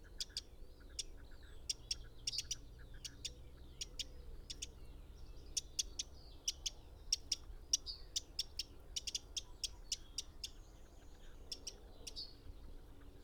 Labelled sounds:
Eurasian Wren (Troglodytes troglodytes)